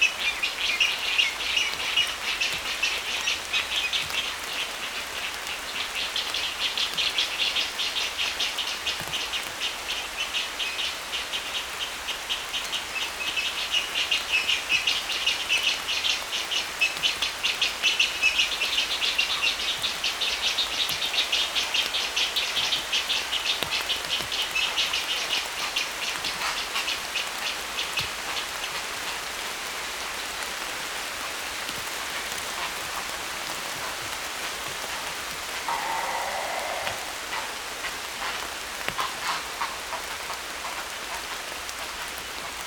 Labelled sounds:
Grey Heron (Ardea cinerea)